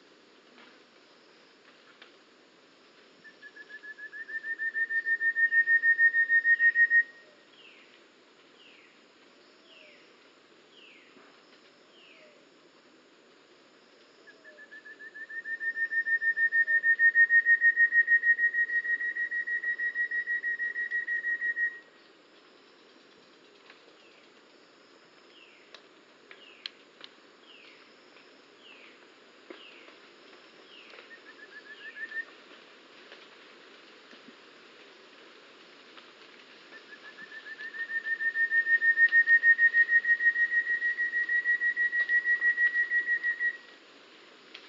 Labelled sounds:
Shining Flycatcher (Myiagra alecto)
- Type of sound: song